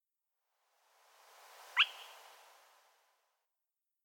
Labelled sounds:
Spotted Crake (Porzana porzana)
- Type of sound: nocturnal flight call
- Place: Cassen, Landes, Nouvelle-Aquitaine, France
- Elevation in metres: 50
- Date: 2021-03-25 03:20
- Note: just a few meters above the recorder ! First this spring. HP filter (200 Hz, 12 db)n, fade in, fade out, amplification +5db